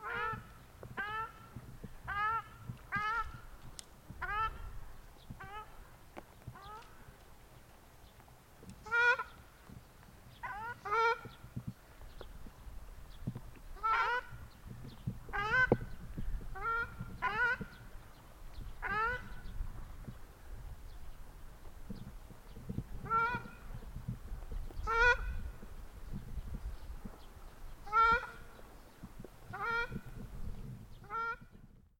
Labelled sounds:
Ruddy Shelduck (Tadorna ferruginea)